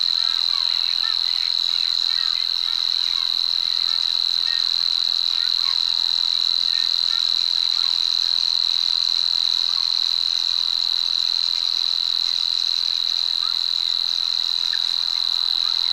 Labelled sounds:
Savi's Warbler (Locustella luscinioides)
- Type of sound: song